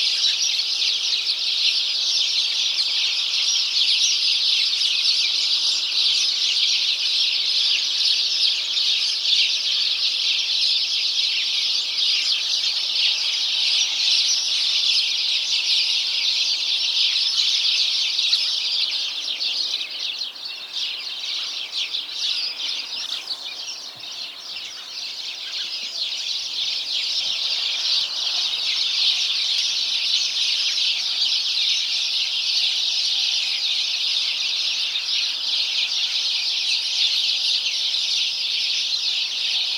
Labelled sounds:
House Sparrow (Passer domesticus)
- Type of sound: call